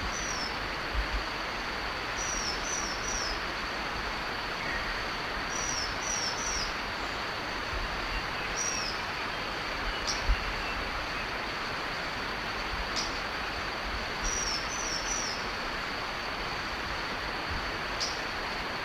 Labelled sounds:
Cinnamon-chested Flycatcher (Ficedula buruensis)
- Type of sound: call